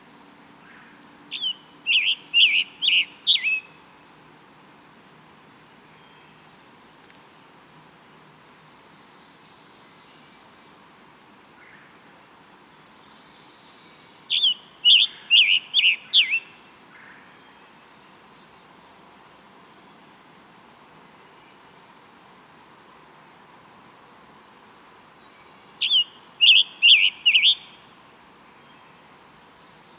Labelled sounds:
Scarlet Tanager (Piranga olivacea)
- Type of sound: song
- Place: Cow Path Lane, Hollis, Hillsborough County, New Hampshire, United States
- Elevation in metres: 90
- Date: 2021-05-13 06:00